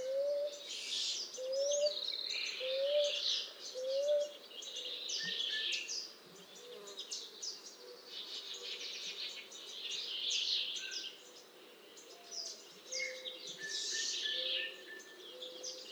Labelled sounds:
Common Ground Dove (Columbina passerina)
- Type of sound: song